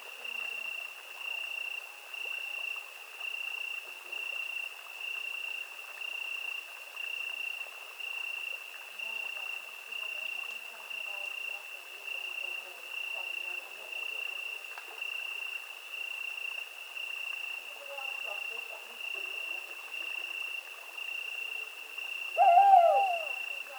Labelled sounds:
Tawny Owl (Strix aluco)
- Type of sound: call